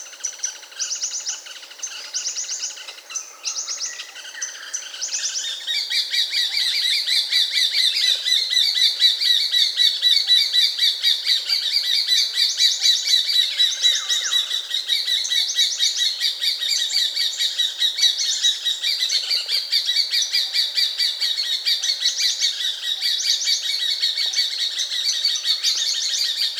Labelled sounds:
Heart-spotted Woodpecker (Hemicircus canente)
- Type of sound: call
- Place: Cát Tiên National Park, Tân Phú, Dong Nai, Vietnam
- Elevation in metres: 140
- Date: 2014-03-14 07:29